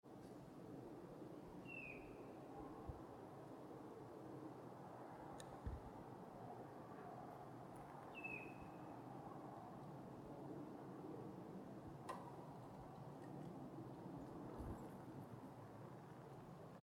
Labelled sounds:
Eurasian Bullfinch (Pyrrhula pyrrhula)
- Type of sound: call
- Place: Gmina Pszczyna, pszczyński, śląskie, Poland
- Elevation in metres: 260
- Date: 2016-01-06 08:30
- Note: Place: alder forest and a small river